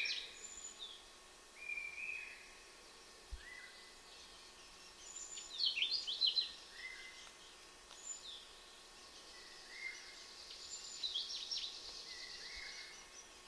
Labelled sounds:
Golden Pheasant (Chrysolophus pictus)
- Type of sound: call